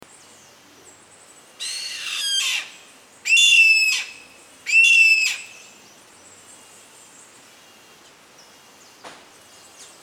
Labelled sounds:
Yellow-headed Caracara (Milvago chimachima)
- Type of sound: call
- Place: Zanjón del Burro, Cali, Valle del Cauca, Colombia
- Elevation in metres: 950
- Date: 2017-08-06 09:30
- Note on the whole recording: Sex unknown